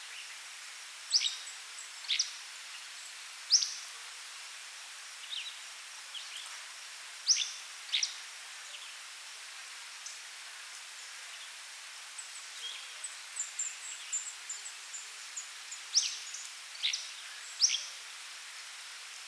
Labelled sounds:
Hammond's Flycatcher (Empidonax hammondii)
- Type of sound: song